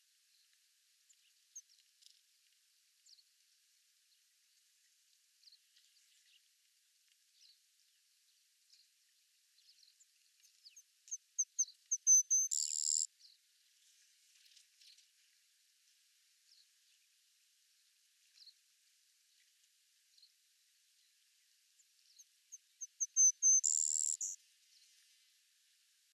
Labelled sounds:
Savannah Sparrow (Passerculus sandwichensis)
- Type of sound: song